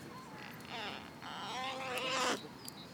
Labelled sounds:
Carrion Crow (Corvus corone)
- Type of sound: begging call, call
- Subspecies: corone
- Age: juvenile
- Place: Jardin des Plantes (near Paris), Arrondissement de Paris, Île-de-France, France
- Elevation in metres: 30
- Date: 2020-01-03 11:30
- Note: 2cy G244 whining (part begging, part subservience apparently) to a nearby adult at a foraging site. Background sounds: public park noises, clickety noise from leg rings Distance: >1m Equipment: Tascam DR-100mkIII + Sennheiser ME66/K6 + Rycote Super Softie Edits: none